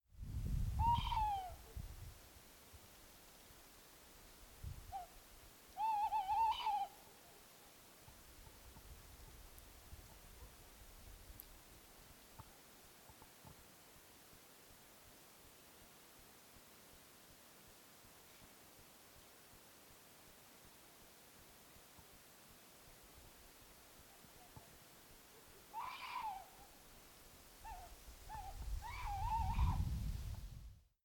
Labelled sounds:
Tawny Owl (Strix aluco)
- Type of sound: song
- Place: Riserva Naturale dell'Adelasia, Cairo Montenotte, Liguria, Italy
- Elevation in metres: 600
- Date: 2017-12-07 22:00
- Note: The first hoot is performed when perched and the second in flight